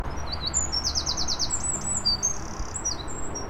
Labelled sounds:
Eurasian Wren (Troglodytes troglodytes)
- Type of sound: song
- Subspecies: troglodytes
- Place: Great Britain (near Cardiff), Cardiff, Wales, United Kingdom
- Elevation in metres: 10
- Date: 2017-06-29 10:00